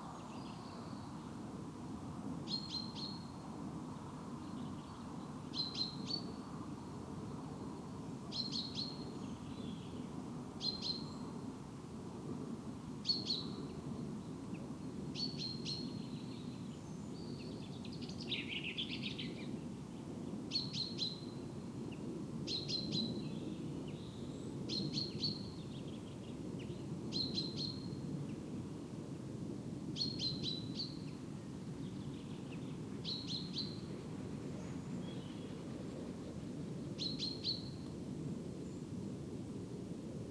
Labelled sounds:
Common Chaffinch (Fringilla coelebs)
- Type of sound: call